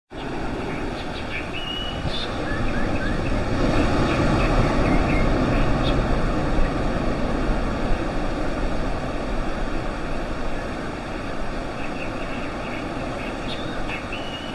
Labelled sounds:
Northern Marquesan Reed Warbler (Acrocephalus percernis)
- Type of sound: song
- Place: Nuku Hiva, Northern Group, Îles Marquises, France
- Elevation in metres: 550
- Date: 2022-03-17 08:19
- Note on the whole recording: Birding vocalizing despite gusty wind and wave noises. At request of a local, the listed location is imprecise – accurate enough only to identify the island. This is the same bird as the other recording from approximately the same time